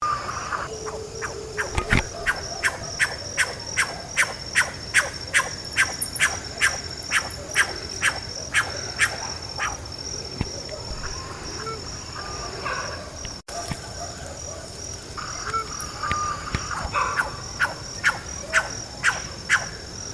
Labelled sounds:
Striped Owl (Asio clamator)
- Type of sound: alarm call
- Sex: male
- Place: Alta Floresta Eventos - Av. Samambaia Campus UFGO., Brazil
- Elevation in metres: 800
- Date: 2020-04-10 19:00
- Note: Area de borda de mata primaria em área urbana de GOiânia - Setor Samambaia - Casal fez o ninho no solo coberto de um denso capinzal tipo braquiaria - Macho e femea protegendo os filhotes. Luz de outono ainda incidindo nas frondes da mata - 19:00